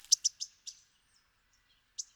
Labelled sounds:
Audubon's Warbler (Setophaga auduboni)
- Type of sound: call
- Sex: male
- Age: juvenile
- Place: MEX, Oax, oaxaca Jardin Botanico, Mexico
- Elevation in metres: 1600
- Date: 2020-12-27 11:00
- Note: wildtronics mono amplified Tascam Dr05 bird release after banding and produce these notes